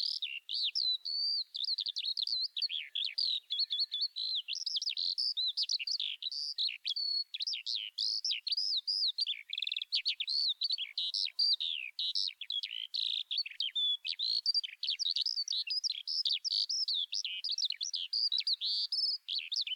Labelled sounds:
Eurasian Skylark (Alauda arvensis)
- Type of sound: song